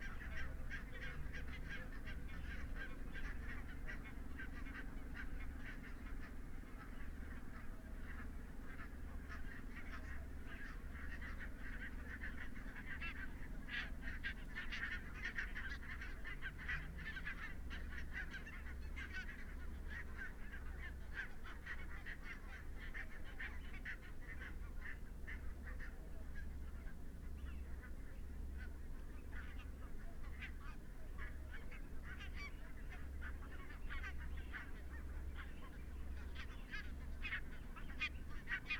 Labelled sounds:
Barnacle Goose (Branta leucopsis)